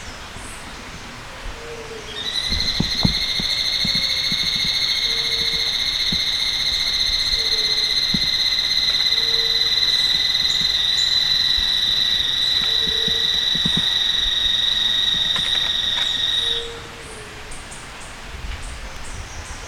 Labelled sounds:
Santa Marta Tapaculo (Scytalopus sanctaemartae)
- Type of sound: song
- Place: San Lorenzo road, Santa Marta mountains, Magdalena, Colombia
- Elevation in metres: 2200
- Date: 2016-04-05 09:00